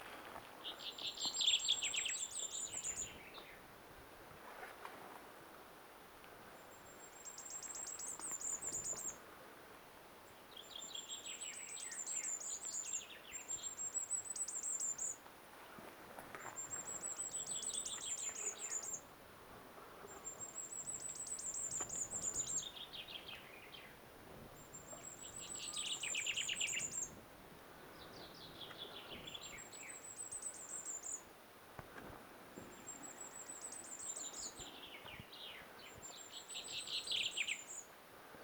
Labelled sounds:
Common Firecrest (Regulus ignicapilla)
- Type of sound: song
- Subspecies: balearicus
- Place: Park Okaimden منتزه أوكيمدن (near Igunane), Al Haouz, Marrakech-Safi, Morocco
- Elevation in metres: 2300
- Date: 2022-03-03 12:30